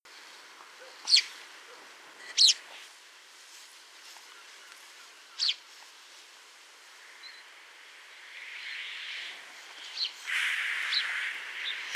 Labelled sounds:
Richard's Pipit (Anthus richardi)
- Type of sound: flight call
- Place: Armorique Natural Regional Park (near Ouessant), Finistère, Bretagne, France
- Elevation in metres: 30
- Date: 2018-11-03 09:00